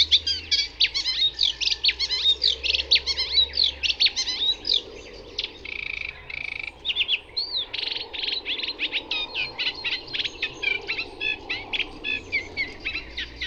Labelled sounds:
Eurasian Reed Warbler (Acrocephalus scirpaceus)
- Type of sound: song